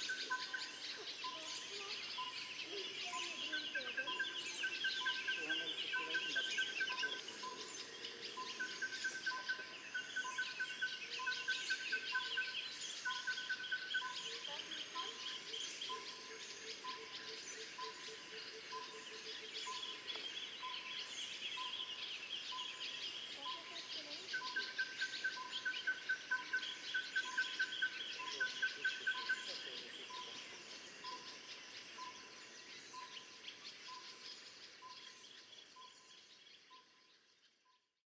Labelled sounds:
Yellow-throated Tinkerbird (Pogoniulus subsulphureus)
- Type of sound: song